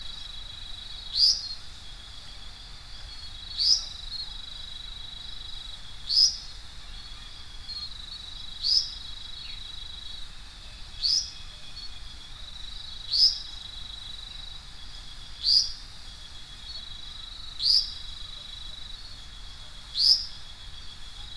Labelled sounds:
Yellow-olive Flatbill (Tolmomyias sulphurescens)
- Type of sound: song
- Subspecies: sulphurescens
- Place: Carmo road, Rio de Janeiro, Brazil
- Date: 2004-07-27 17:00
- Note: ID certainty 90%. (Archiv. tape 325 side A track 27 seq. A)